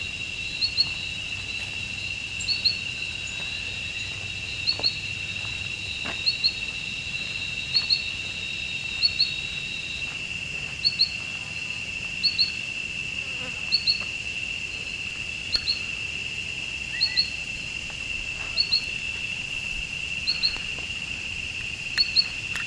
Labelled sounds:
Yellow-throated Euphonia (Euphonia hirundinacea)
- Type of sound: call, song
- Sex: male
- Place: Reserva del Merendón, Sendero de la Coca Cola. San Pedro Sula, Cortés, Honduras
- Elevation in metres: 360
- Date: 2014-04-13 11:00